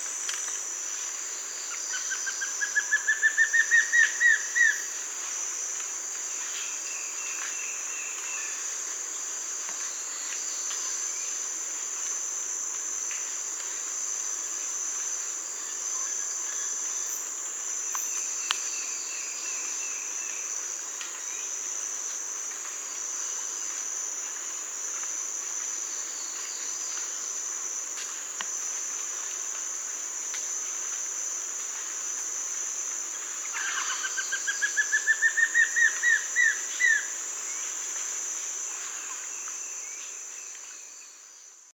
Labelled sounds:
Greyish Mourner (Rhytipterna simplex)
- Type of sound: song